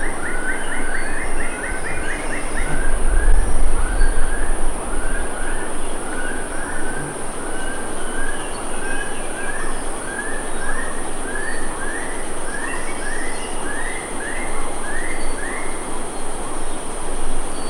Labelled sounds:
Rufous-throated Partridge (Arborophila rufogularis)
- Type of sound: call